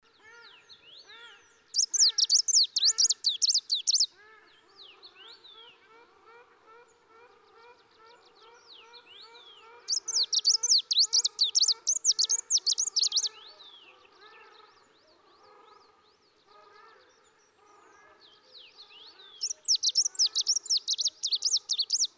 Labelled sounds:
Greenish Warbler (Phylloscopus trochiloides)
- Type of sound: song
- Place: Terkhiin Tsagaan Nuur, Mongolia
- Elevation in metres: 2100
- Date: 2013-06-05 07:06
- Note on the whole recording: interrupted song